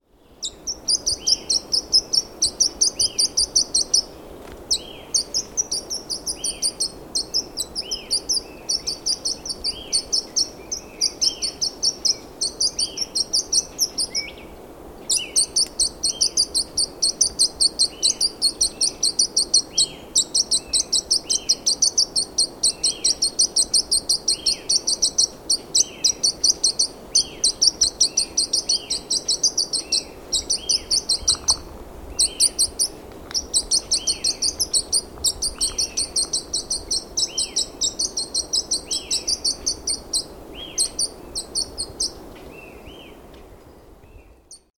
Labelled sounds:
Thorn-tailed Rayadito (Aphrastura spinicauda)
- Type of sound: call
- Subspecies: spinicauda
- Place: Hotel Picamaderos near Vilches, Maule, Chile
- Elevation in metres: 1200
- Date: 2023-10-13 07:53